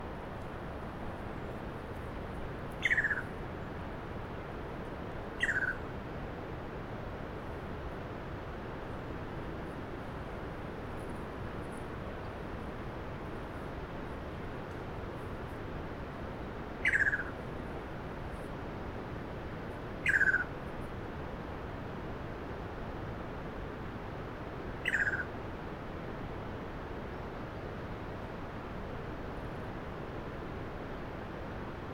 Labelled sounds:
Rwenzori Turaco (Gallirex johnstoni)
- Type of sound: call
- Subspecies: johnstoni
- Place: Rwenzori Mountains, Western Region, Uganda
- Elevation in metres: 2800
- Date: 2023-06-27 10:00